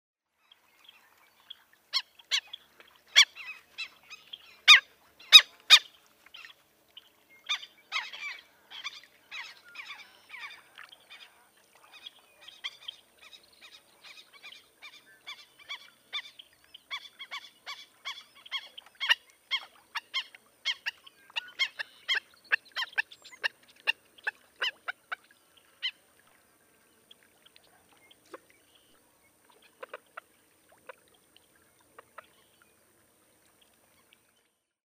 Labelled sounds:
Black-necked Stilt (Himantopus mexicanus)
- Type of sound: call, flight call
- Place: Peacocks Pocket Road, Merritt Island National Wildlife Refuge, Florida, United States
- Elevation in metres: 0
- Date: 2014-06-05 07:32
- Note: a pair mostly in flight, except at the end